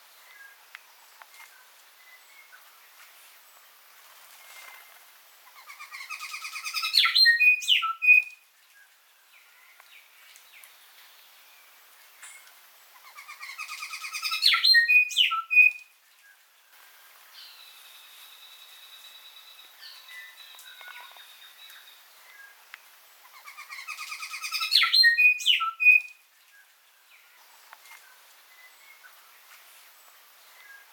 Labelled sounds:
New Zealand Bellbird (Anthornis melanura)
- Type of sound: call
- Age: adult
- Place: Whangaparāoa, Auckland, Auckland, New Zealand
- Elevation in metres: 60
- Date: 2022-11-30 11:15
- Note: Calls from single individual in forest area